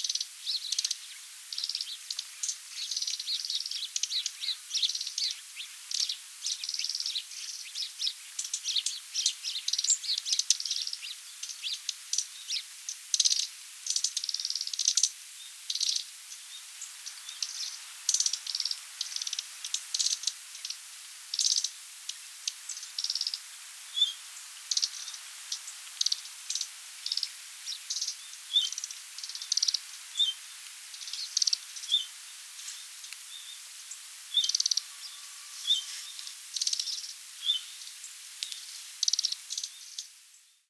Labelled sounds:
Red-breasted Flycatcher (Ficedula parva)
- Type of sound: call